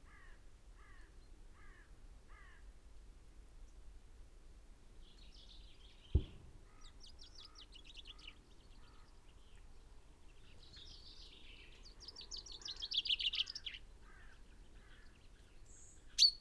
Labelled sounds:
Common Chaffinch (Fringilla coelebs)